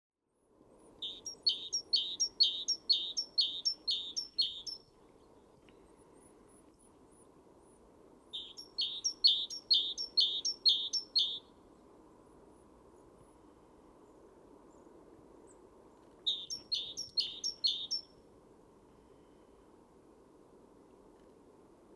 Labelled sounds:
Great Tit (Parus major)
- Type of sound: song
- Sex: male
- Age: adult
- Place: Brumunddal, Langodden, Furnesfjorden, Norway
- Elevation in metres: 120
- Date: 2021-01-02 13:15